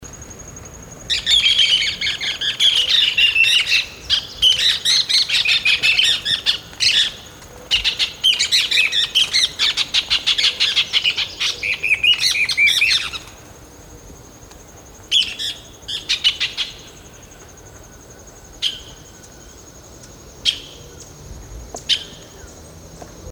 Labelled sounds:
Pacific Hornero (Furnarius cinnamomeus)
- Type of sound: duet
- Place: Esmeraldas: Cerro Mutile, San Mateo 24 m, Ecuador
- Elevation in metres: 24
- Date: 2019-05-11 08:21